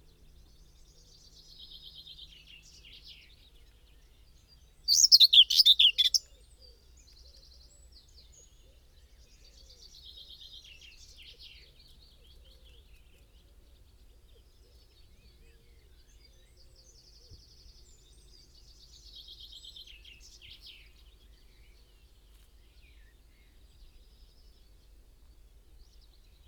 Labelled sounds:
Common Whitethroat (Curruca communis)
- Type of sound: song